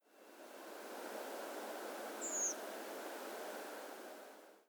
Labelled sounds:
Redwing (Turdus iliacus)
- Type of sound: nocturnal flight call
- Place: Tychy Hetmańska (near Tychy), Tychy, śląskie, Poland
- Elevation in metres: 260
- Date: 2020-03-03 02:41